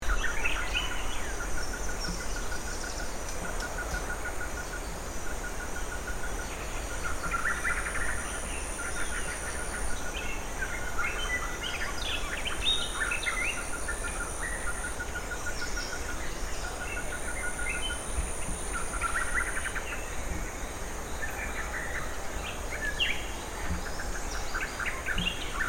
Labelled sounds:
Yellow-throated Tinkerbird (Pogoniulus subsulphureus)
- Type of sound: song
- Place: Lobeke National Park, Headquarters, Mambele, Cameroon
- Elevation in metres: 550
- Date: 2019-03-15 10:30
- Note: Male heard on forest edge near the camp, probably from canopy?. Recoridng distance was 35 meters